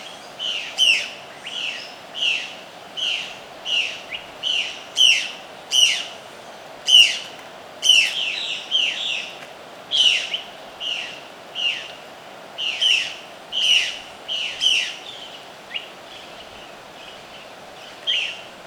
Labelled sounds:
Violaceous Jay (Cyanocorax violaceus)
- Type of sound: call